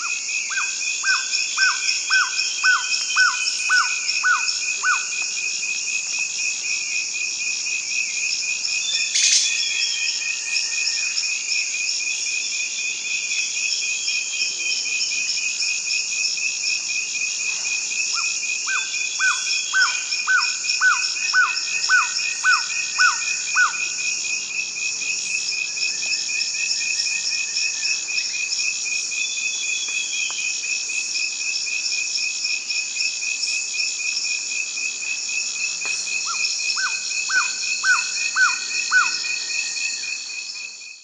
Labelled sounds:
Amazonian Trogon (Trogon ramonianus)
- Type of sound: song